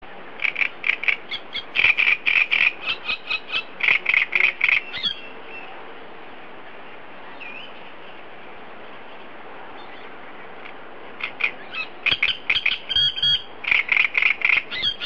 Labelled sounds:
Great Reed Warbler (Acrocephalus arundinaceus)
- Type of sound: song
- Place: Poretskiy rayon, Chuvashia, Russian Federation
- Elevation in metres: 90
- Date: 2007-06-17 08:00